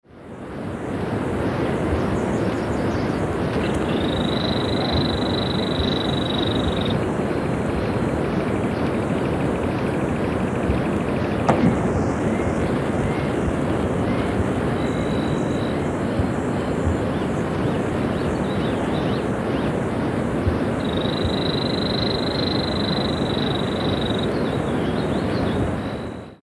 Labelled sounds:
Yellow-vented Woodpecker (Veniliornis dignus)
- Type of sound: trill
- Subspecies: dignus
- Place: Carchi: El Corazón, Reserva Cerro Golondrinas, Ecuador
- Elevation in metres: 2200
- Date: 1996-05-28 6:25